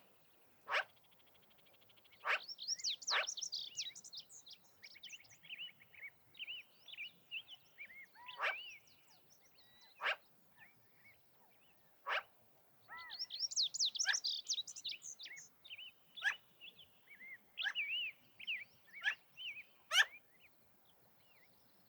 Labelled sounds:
Black-billed Magpie (Pica hudsonia)